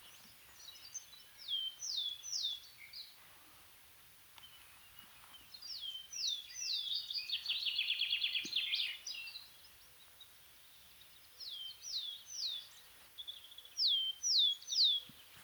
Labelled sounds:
Willow Tit (Poecile montanus)
- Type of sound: song